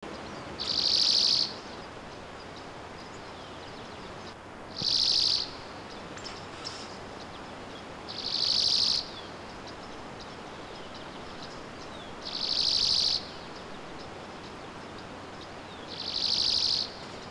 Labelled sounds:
Band-tailed Seedeater (Catamenia analis)
- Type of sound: song
- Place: Willcarpay - near Cusco City, Peru
- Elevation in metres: 3380
- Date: 2008-03-07 08:30